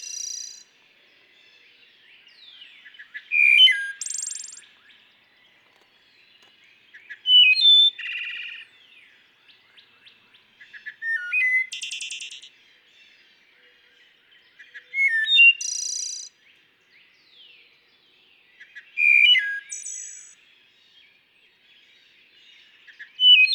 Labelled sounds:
Wood Thrush (Hylocichla mustelina)
- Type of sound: dawn song